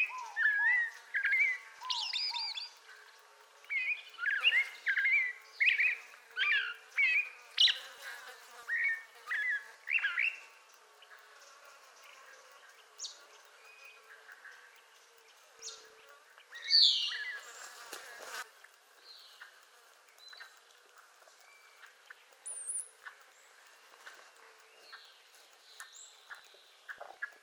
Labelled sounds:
Rufous-backed Thrush (Turdus rufopalliatus)